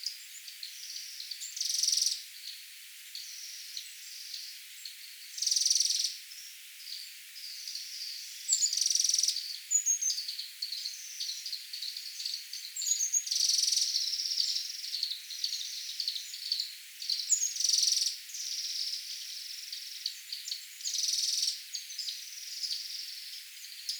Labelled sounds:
Thorn-tailed Rayadito (Aphrastura spinicauda)
- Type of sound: call